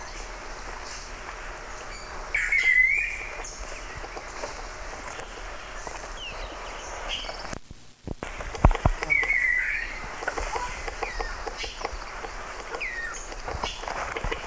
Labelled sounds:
Watkins's Antpitta (Grallaria watkinsi)
- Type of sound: song
- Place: Jorupe Reserve, east of Macara, Loja, Ecuador
- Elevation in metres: 600
- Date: 1996-11-18
- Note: Scarlet-backed woodpecker pecking on tree in background